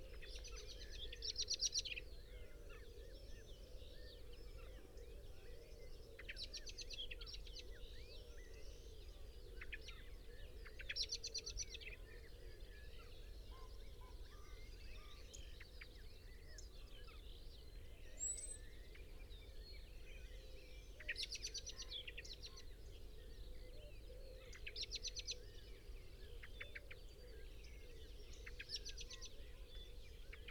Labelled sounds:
Common Blackbird (Turdus merula)
- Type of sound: song